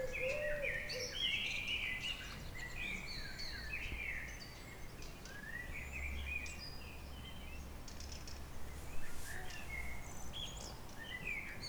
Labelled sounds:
Common Blackbird (Turdus merula)
- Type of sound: song
- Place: Bratislava, Bratislava IV, Bratislavský kraj, Slovakia
- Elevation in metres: 170
- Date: 2023-06-03 20:30